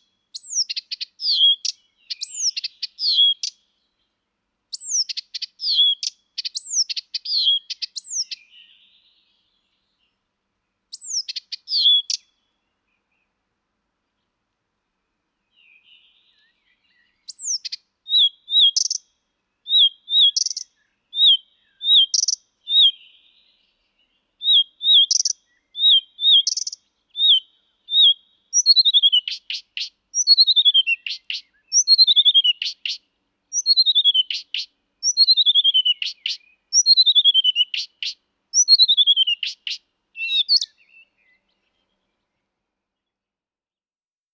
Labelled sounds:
Blyth's Reed Warbler (Acrocephalus dumetorum)
- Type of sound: song